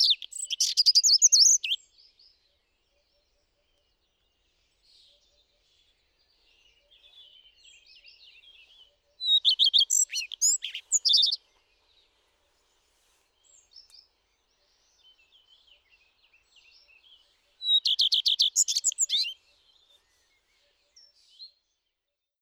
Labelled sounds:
Common Redstart (Phoenicurus phoenicurus)
- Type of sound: song